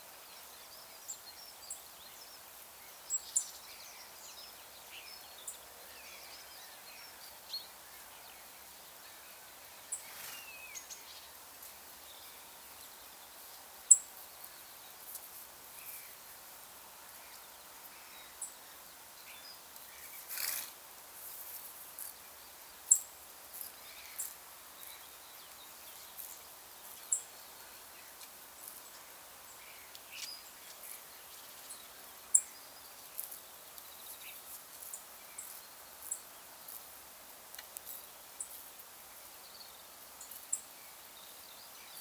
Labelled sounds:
Song Thrush (Turdus philomelos)